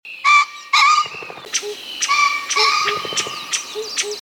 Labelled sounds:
Green Pheasant (Phasianus versicolor)
- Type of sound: call
- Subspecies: versicolor
- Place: Hachijojima, Izu Islands, Japan
- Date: 2000-01-05
- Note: bird calling, then calling and whirring wings. Often split as Green Pheasant